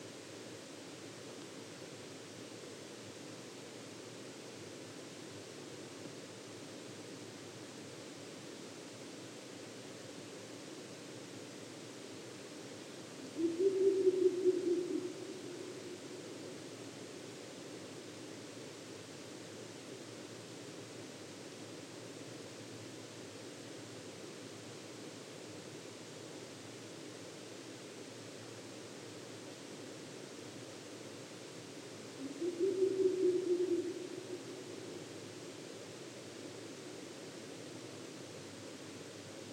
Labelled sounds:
Ural Owl (Strix uralensis)
- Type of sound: call